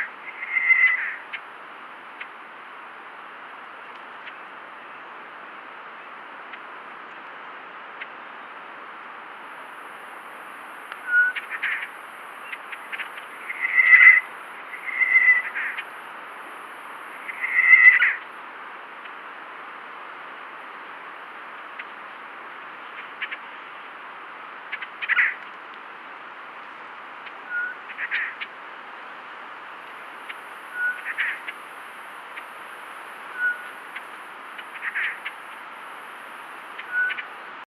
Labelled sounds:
Woodward's Batis (Batis fratrum)
- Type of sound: song